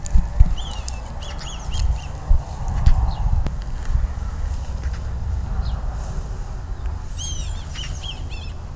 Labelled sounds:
Red Kite (Milvus milvus)
- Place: Cuenca Alta del Manzanares (near Soto del Real), Madrid, Comunidad de Madrid, Spain
- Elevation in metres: 950
- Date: 2023-06-14 11:00